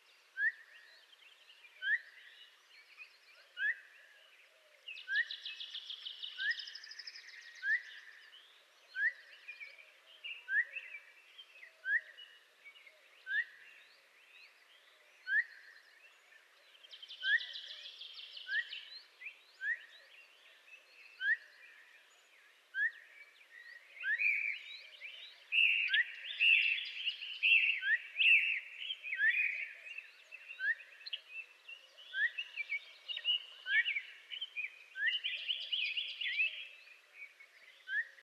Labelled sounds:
Phainopepla (Phainopepla nitens)
- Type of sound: call